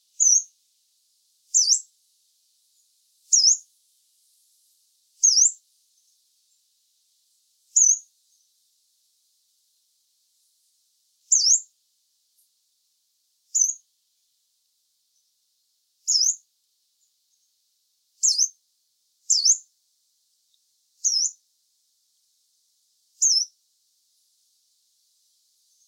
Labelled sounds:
Yellow-browed Warbler (Phylloscopus inornatus)
- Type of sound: call
- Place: Bloemendaal, Bloemendaal, North Holland, Netherlands
- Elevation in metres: 10
- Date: 2013-10-01 10:00